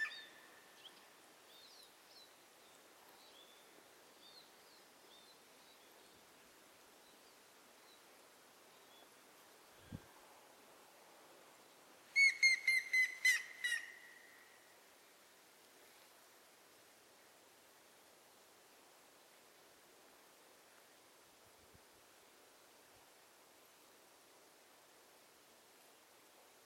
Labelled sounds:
Grey-headed Woodpecker (Picus canus)
- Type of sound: song